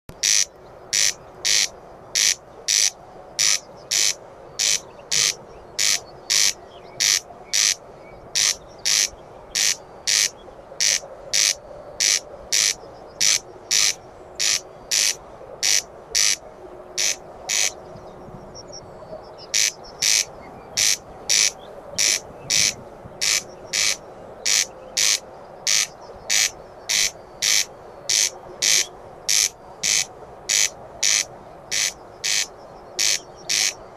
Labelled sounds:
Corn Crake (Crex crex)
- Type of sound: song
- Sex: male
- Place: Dahme-Spreewald (near Heidesee), Brandenburg, Germany
- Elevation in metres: 40
- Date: 2015-07-02 03:50